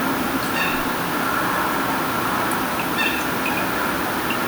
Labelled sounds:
Eurasian Coot (Fulica atra)
- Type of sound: nocturnal flight call
- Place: Gmina Suchy Las (near Złotniki), Poznański, wielkopolskie, Poland
- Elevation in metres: 110
- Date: 2020-04-10 01:30